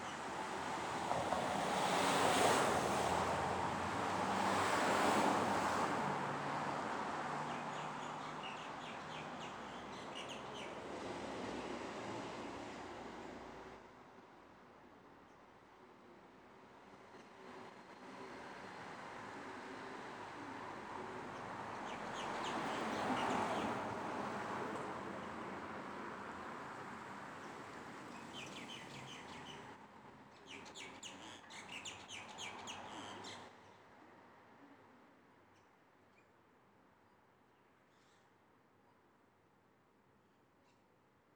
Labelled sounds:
Common Myna (Acridotheres tristis)
- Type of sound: song